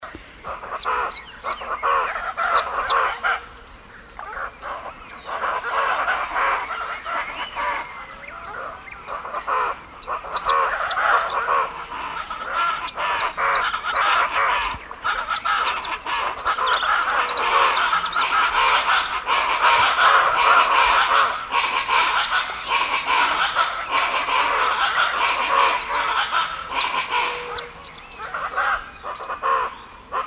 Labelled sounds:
Saffron Finch (Sicalis flaveola)
- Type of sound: song
- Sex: male
- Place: South of Pixaim, Mato Grosso, Brazil
- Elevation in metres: 110
- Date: 2000-09-20 06:45
- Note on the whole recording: beside Transpantaneira